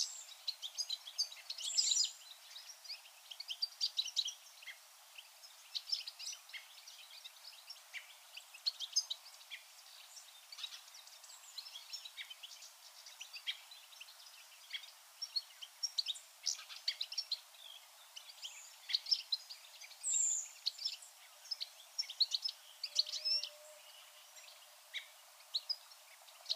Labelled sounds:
Redwing (Turdus iliacus)